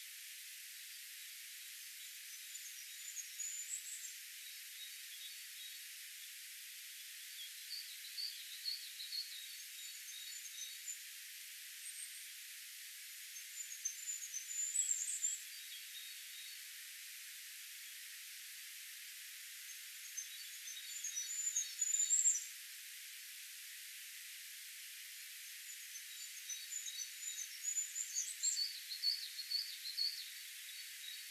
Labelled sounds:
Goldcrest (Regulus regulus)
- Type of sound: song